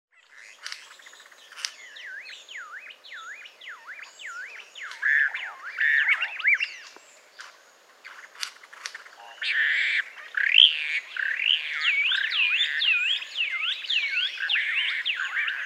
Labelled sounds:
Retz's Helmetshrike (Prionops retzii)
- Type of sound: call
- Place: Lukusuzi NP, Eastern province, Zambia
- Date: 2017-12-08 08:00